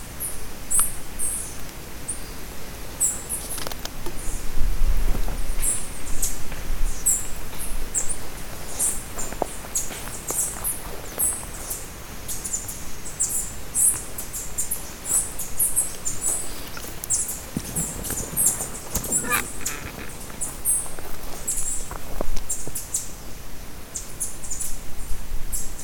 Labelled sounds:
Snowcap (Microchera albocoronata)
- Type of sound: call